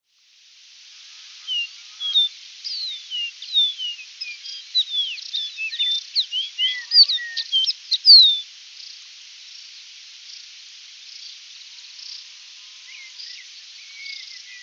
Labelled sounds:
Dark-throated Seedeater (Sporophila ruficollis)
- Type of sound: song
- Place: Puente Barral, 25 de Mayo, Buenos Aires, Argentina
- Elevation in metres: 25
- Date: 2006-04-02